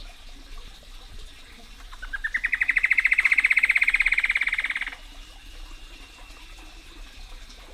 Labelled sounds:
Plumbeous Antbird (Myrmelastes hyperythrus)
- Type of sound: song
- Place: Bolpebra (near Centro), Nicolas Suarez, Departamento de Pando, Bolivia
- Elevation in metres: 280
- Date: 2021-10-09 17:28
- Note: Selective logged area with a few large trees left, in principle the Brazil nut trees only